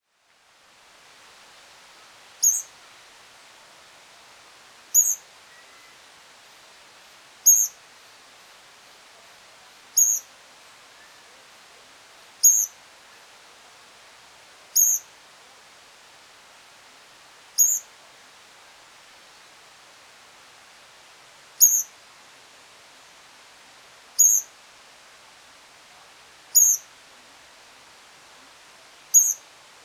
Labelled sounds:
Variegated Flycatcher (Empidonomus varius)
- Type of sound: call, song
- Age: adult
- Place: Brotas, Brotas, São Paulo, Brazil
- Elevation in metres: 650
- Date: 2020-12-26 07:30